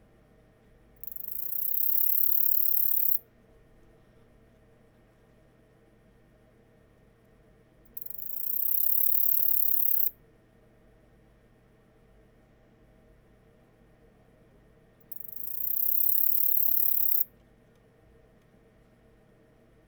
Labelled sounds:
Greek Predatory Bush-cricket (Saga hellenica)
- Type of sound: calling song
- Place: Ovche Pole plain, N of Bogoslovec village near the road to Shtip, Macedonia
- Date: 2008-07-15 22:45